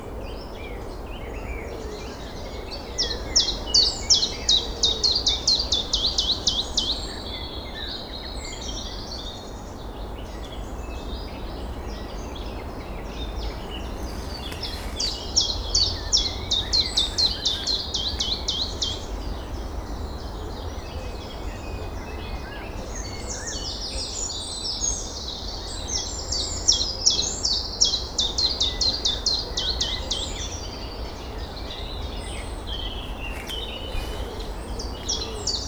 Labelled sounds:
Common Chiffchaff (Phylloscopus collybita)
- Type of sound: aberrant, song
- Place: Norwood, Sheffield, South Yorkshire, England, United Kingdom
- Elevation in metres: 120
- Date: 2021-05-19 07:00